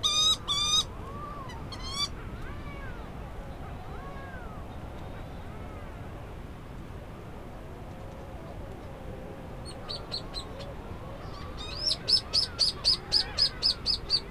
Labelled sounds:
Black-winged Petrel (Pterodroma nigripennis)
- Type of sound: call